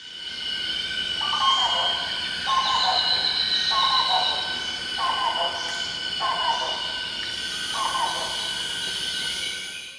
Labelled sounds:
Red-bearded Bee-eater (Nyctyornis amictus)
- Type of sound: song
- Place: Kubah National Park, waterfall trail, Sarawak, Malaysia
- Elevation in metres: 340
- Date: 2014-05-24 07:30